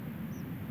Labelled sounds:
Tree Pipit (Anthus trivialis)
- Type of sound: flight call
- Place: Lavra, Matosinhos, Porto, Portugal
- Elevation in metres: 0
- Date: 2018-09-02 01:09
- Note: Nocturnal migration recording. This individual might be using this place as a stopover. Seems to be a flight call of Anthus trivialis